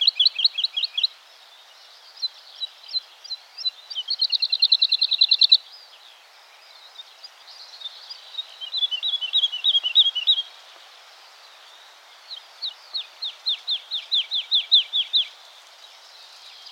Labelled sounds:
Woodlark (Lullula arborea)
- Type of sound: song